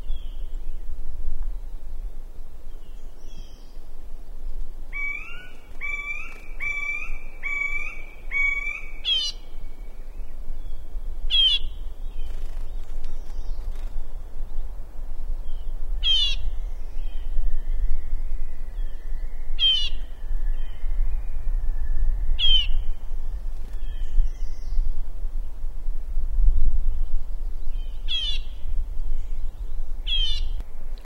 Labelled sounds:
Stripe-throated Yuhina (Yuhina gularis)
- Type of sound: call